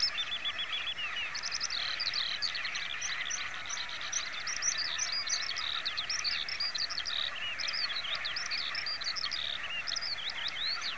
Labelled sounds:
Eurasian Skylark (Alauda arvensis)
- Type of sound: song